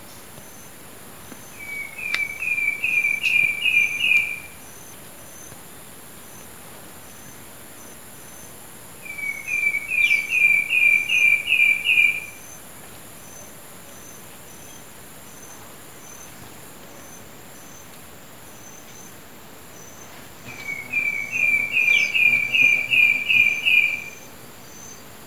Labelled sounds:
Sooty Antbird (Percnostola fortis)
- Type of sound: song
- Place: Reserva Natural La Isla Escondida, Orito, Putumayo, Colombia
- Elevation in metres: 850
- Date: 2020-02-09 12:25